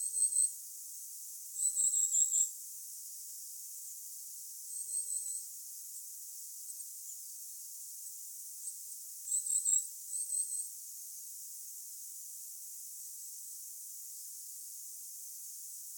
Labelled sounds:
Goldcrest (Regulus regulus)
- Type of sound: call